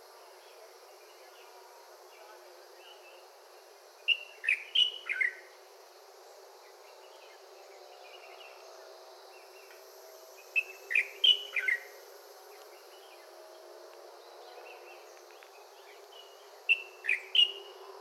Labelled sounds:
Light-vented Bulbul (Pycnonotus sinensis)
- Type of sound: song